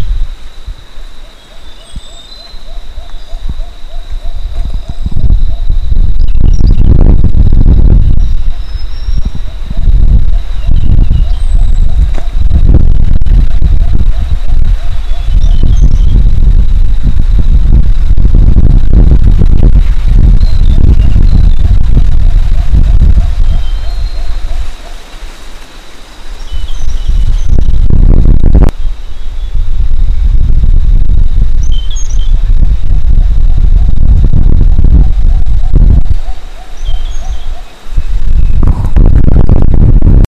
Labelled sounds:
Amboyna Cuckoo-Dove (Macropygia amboinensis)
- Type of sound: song